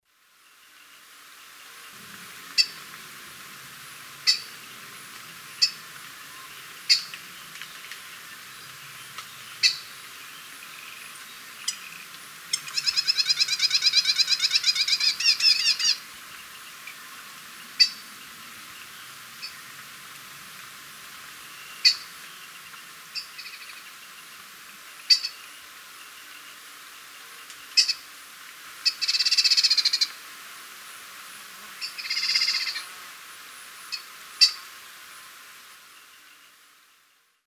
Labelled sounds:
Grass-green Tanager (Chlorornis riefferii)
- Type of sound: call, song, calls
- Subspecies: riefferii
- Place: Pichincha: Tandayapa ridge 3 km SSW Tandayapa, Ecuador
- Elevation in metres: 2150